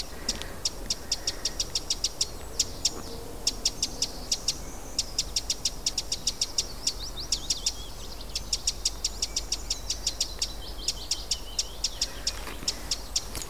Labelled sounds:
Eurasian Wren (Troglodytes troglodytes)
- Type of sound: alarm call
- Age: adult
- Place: Craig Phadrig, Highland Council, Scotland, United Kingdom
- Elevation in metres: 140
- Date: 2020-05-24 17:00